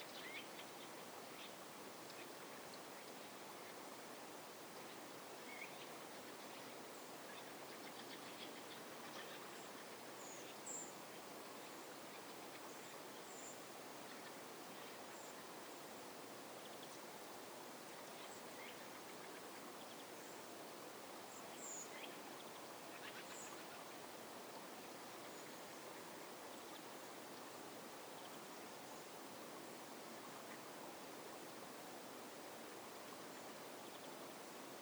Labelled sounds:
Eurasian Nuthatch (Sitta europaea)
- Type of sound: call